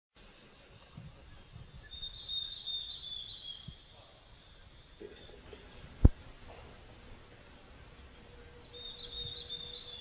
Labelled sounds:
Ferruginous-backed Antbird (Myrmoderus ferrugineus)
- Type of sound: song
- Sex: female, male
- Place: Manaus, Amazonas, Brazil
- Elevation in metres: 90
- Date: 2002-08-31 06:30
- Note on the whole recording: A pair of antbirds observed and recorded from the canopy Tower INPA ZF-2. Identified by INPA ornithologists